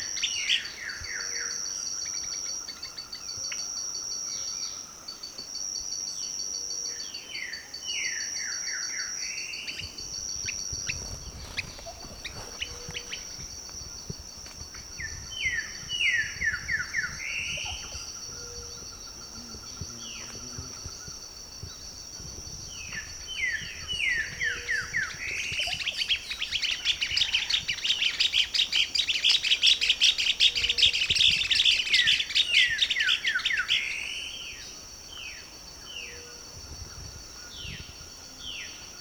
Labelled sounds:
Yellow Tyrannulet (Capsiempis flaveola)